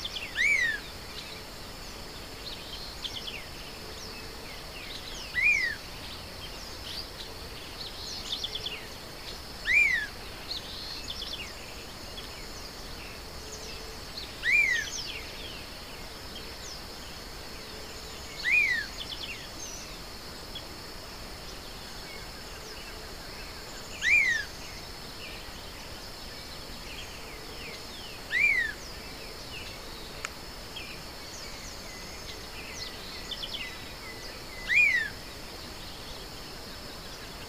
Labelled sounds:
Large Elaenia (Elaenia spectabilis)